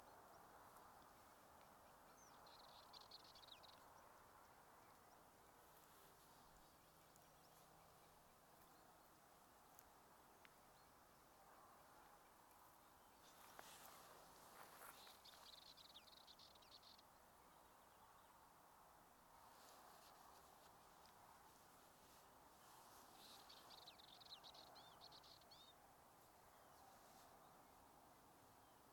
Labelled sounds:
Dartford Warbler (Curruca undata)
- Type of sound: song
- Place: Acres Down, New Forest, Hampshire, England, United Kingdom
- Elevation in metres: 60
- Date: 2021-05-31 05:30